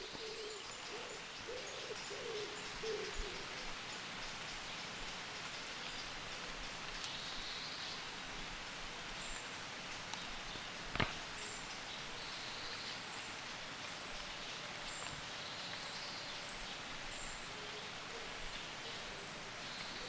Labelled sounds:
Short-toed Treecreeper (Certhia brachydactyla)
- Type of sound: song
- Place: Chalon-sur-Saône, Saône-et-Loire, Bourgogne-Franche-Comté, France
- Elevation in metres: 180
- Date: 2020-05-03 07:30
- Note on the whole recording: Rain